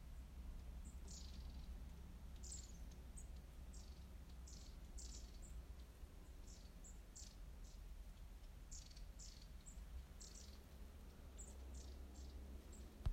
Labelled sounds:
Long-tailed Tit (Aegithalos caudatus)
- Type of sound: flight call